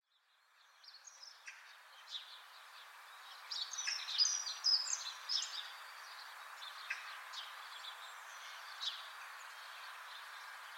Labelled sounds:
Dunnock (Prunella modularis)
- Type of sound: song
- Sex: male
- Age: adult
- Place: Brederolaan, Eindhoven, Noord-Brabant, Netherlands
- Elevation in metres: 20
- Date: 2023-02-07 08:37